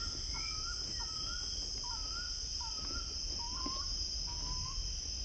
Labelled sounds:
Oriental Bay Owl (Phodilus badius)
- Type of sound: call
- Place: Lower Kinabatangan River, Sabah, Borneo, Malaysia
- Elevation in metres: 10
- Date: 2022-09-13 19:00